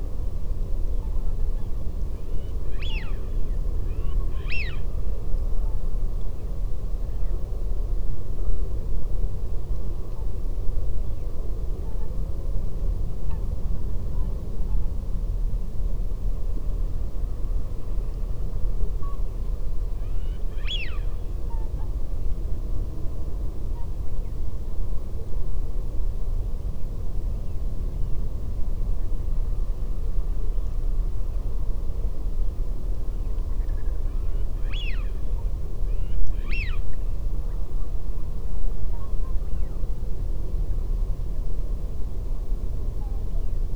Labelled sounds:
Eurasian Wigeon (Mareca penelope)
- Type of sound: call
- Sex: male
- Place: Tacumshin Lake (East End), County Wexford, Ireland
- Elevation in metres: 0
- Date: 2024-01-06 22:00